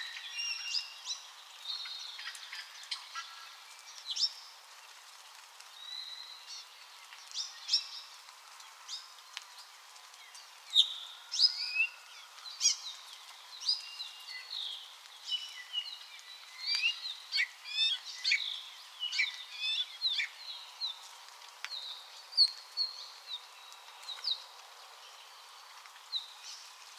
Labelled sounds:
Apapane (Himatione sanguinea)
- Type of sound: call
- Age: adult
- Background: Iiwi (Drepanis coccinea)
- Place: Maui (near Kula), Maui County, Hawaii, United States
- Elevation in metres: 2100
- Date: 2019-10-10 16:38